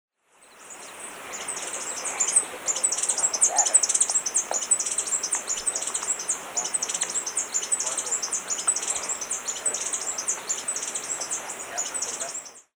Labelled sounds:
Blue-backed Conebill (Conirostrum sitticolor)
- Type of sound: song
- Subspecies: sitticolor
- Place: Pichincha: Yanacocha, Volcán Pichincha, Ecuador
- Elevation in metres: 3500